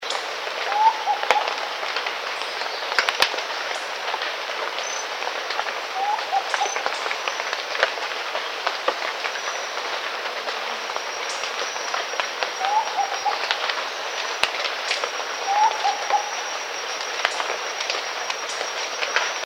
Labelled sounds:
Dusky Pigeon (Patagioenas goodsoni)
- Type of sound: song
- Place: Reserva Mangaloma, Pichincha, Ecuador
- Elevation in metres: 820
- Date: 2006-12-22 08:08